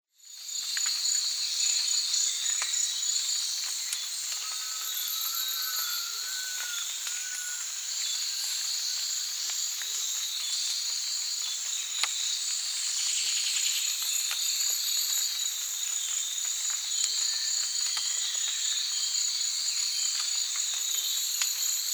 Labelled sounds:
Ocellated Woodcreeper (Xiphorhynchus ocellatus)
- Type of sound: call
- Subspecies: perplexus
- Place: Yavari Camp 2, Loreto dept., Peru
- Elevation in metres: 110
- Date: 2003-04-04 06:00
- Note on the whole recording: Natural calls (identified by Bret Whitney) from an unseen pair of birds about 2-4m up in understory, part of a mixed species flock led by Thamnomanes schistogynus. Loudest duet is at 0:23. Clarification of the type locality reveals that it is from the right (E) bank of the Rio Ucayali, and therefore the population from east of the Ucayali to the Madeira are correctly labeled as "perplexus"